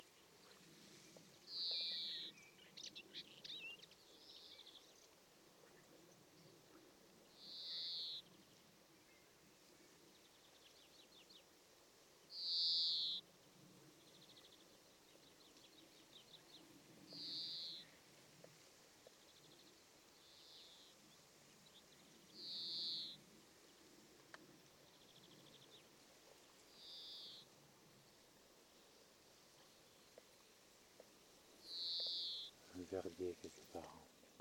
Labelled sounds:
European Greenfinch (Chloris chloris)
- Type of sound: song
- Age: adult
- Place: Parc naturel régional Médoc (near Arcins), Gironde, Nouvelle-Aquitaine, France
- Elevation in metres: 0
- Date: 2023-04-29 20:00